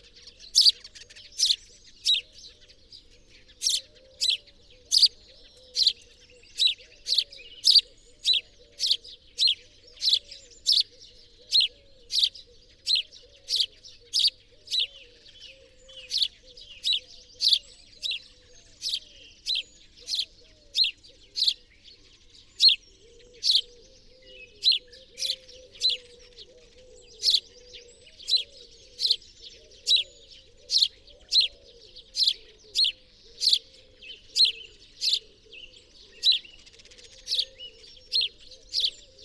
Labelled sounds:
Eurasian Tree Sparrow (Passer montanus)
- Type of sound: call